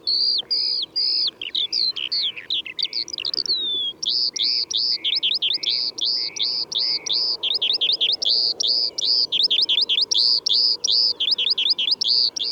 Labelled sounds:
Eurasian Skylark (Alauda arvensis)
- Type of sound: song